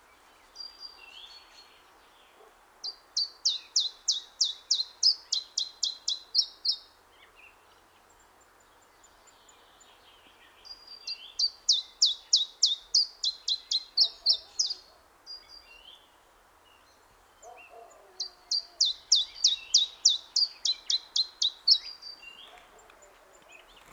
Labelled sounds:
Common Chiffchaff (Phylloscopus collybita)
- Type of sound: song